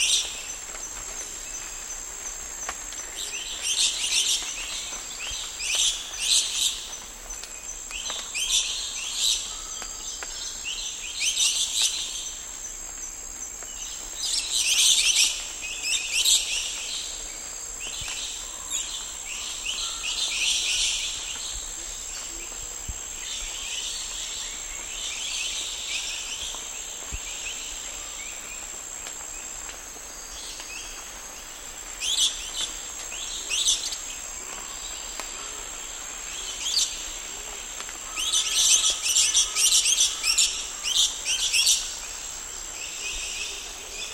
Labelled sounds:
Black Lory (Chalcopsitta atra)
- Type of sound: flight call
- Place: Kokas, Kabupaten Fakfak, Papua Barat, Indonesia
- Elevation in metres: 40
- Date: 2012-08-28 11:27
- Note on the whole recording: Previously uploaded on Project Avocet as AV19556